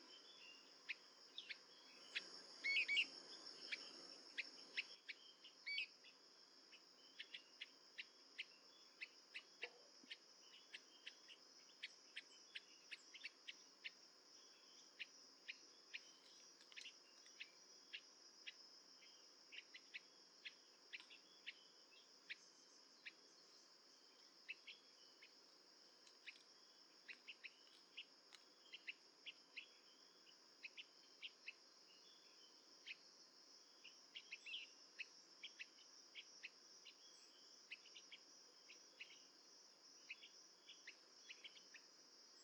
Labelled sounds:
Blue-winged Minla (Actinodura cyanouroptera)
- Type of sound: call